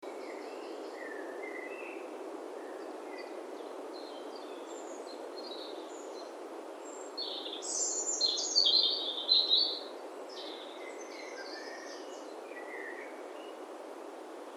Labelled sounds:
European Robin (Erithacus rubecula)
- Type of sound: song
- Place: Augsburg, Hugenotten Weg -7brusta.nihol, Germany
- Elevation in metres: 500
- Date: 2016-06-05 12:30